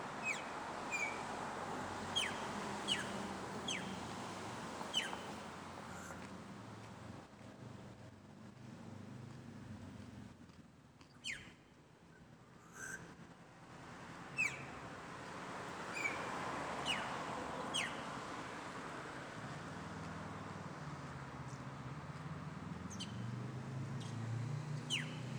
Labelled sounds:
Australasian Figbird (Sphecotheres vieilloti)
- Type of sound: song